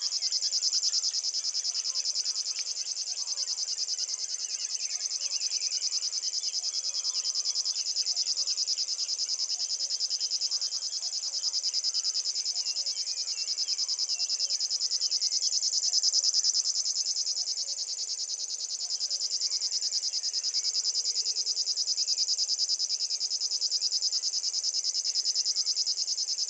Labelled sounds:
River Warbler (Locustella fluviatilis)